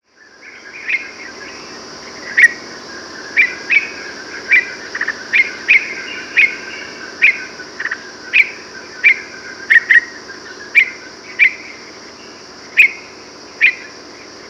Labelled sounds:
Yellow-vented Bulbul (Pycnonotus goiavier)
- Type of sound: call
- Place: Selingan "turtle" Island, Sabah Borneo, Malaysia
- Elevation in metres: 0
- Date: 2014-01-02 17:32
- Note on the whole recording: The island power generator in the background could be heard all over the island